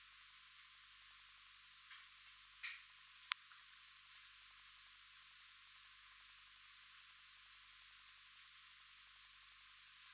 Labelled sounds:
Uromenus maroccanus
- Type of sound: calling song